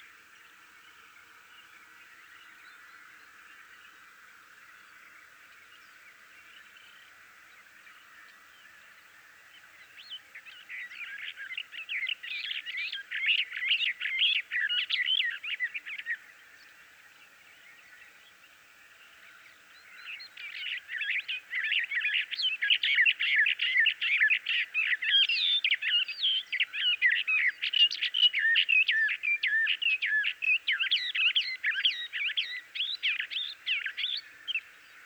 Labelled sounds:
Bendire's Thrasher (Toxostoma bendirei)
- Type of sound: song